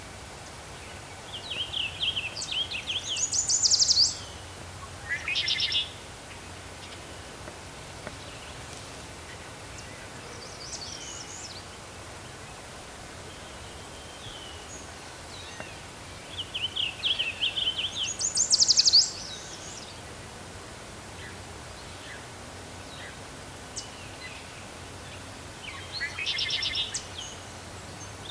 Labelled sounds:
Blue Grosbeak (Passerina caerulea)
- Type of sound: song
- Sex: male
- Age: adult
- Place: Hawk Rise Sanctuary (near Linden), Union County, New Jersey, United States
- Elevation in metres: 0
- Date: 2020-05-13 07:00
- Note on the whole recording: Edge of Hardwood Forest